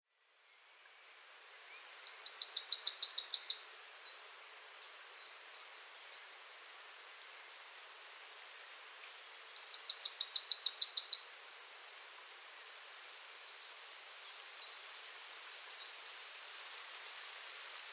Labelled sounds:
Yellowhammer (Emberiza citrinella)
- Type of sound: song
- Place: Naturpark Stromberg-Heuchelberg, Baden-Württemberg, Germany
- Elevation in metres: 240
- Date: 2014-06-20
- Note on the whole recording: Dialect XsB, switching with a new type of strophe to XlB (0:22), and back at 1:01. Early evening. Edge of a clearing surrounded by (mostly deciduous) forest